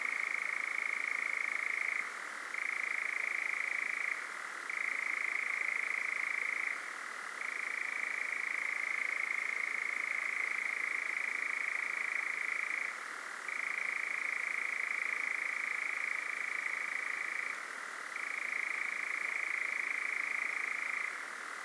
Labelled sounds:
European Nightjar (Caprimulgus europaeus)
- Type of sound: song
- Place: Sobibór Forest, Włodawa, włodawski, lubelskie, Poland
- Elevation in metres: 170
- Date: 2021-05-26 23:10